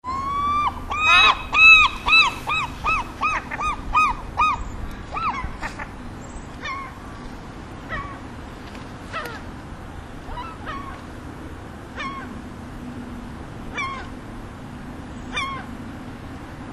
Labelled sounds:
Glaucous-winged Gull (Larus glaucescens)
- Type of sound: call
- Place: Dunn Ave, Victoria, BC, Canada
- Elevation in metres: 50
- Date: 2011-03-28 14:00
- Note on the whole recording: All birds vocalizing were adults